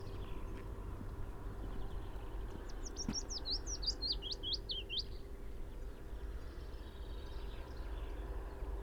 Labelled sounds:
Willow Warbler (Phylloscopus trochilus)
- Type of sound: song
- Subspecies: trochilus
- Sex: male
- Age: adult
- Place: Ryedale District (near Helperthorpe), North Yorkshire, England, United Kingdom
- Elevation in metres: 80
- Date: 2020-04-16 08:10